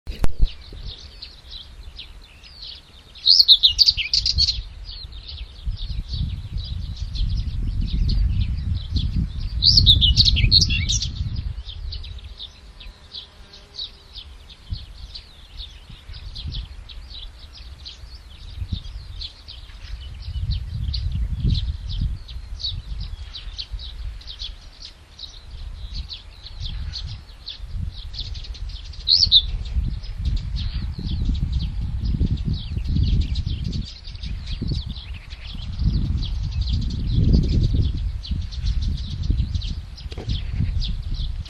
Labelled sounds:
Common Whitethroat (Sylvia communis)
- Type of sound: song
- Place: Neunkirch, Oberklettgau, Canton of Schaffhausen, Switzerland
- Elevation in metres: 420
- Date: 2013-05-08 14:00